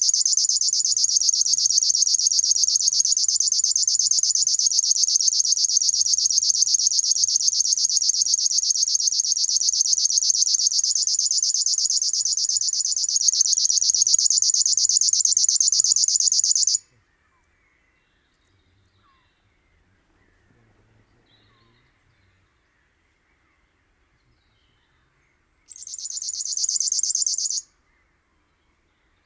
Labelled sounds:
River Warbler (Locustella fluviatilis)
- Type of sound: song